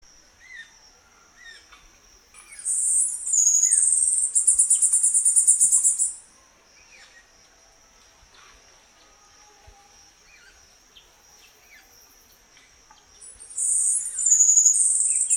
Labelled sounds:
Slate-colored Seedeater (Sporophila schistacea)
- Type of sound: call, song
- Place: Parauapebas, Pará, Brazil
- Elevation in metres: 240
- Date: 2017-06-25 10:30